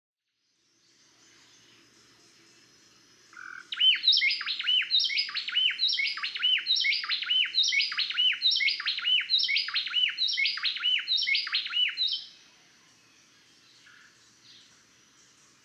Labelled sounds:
Bay Wren (Cantorchilus nigricapillus)
- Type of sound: song
- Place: Two tanks road, Chiriqui Grande, Panama
- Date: 2015-03-05 06:00